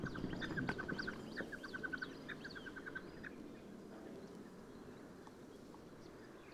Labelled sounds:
Philby's Partridge (Alectoris philbyi)
- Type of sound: song
- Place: Bani Mazin, Asir Principality, Aseer Province, Saudi Arabia
- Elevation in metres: 2500
- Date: 2024-03-02 17:00